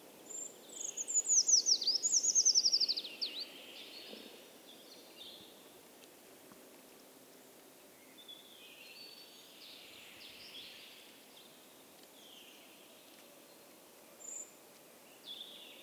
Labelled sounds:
Eurasian Treecreeper (Certhia familiaris)
- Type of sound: song